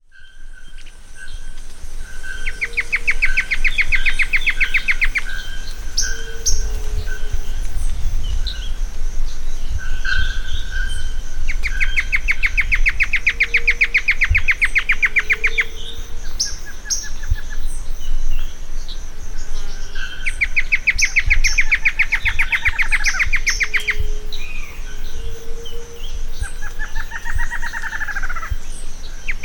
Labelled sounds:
Black-hooded Antwren (Formicivora erythronotos)
- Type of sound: song
- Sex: female, male
- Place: Proximidades do Rio Mambucaba, Brazil
- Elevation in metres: 20
- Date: 2016-09-17 11:22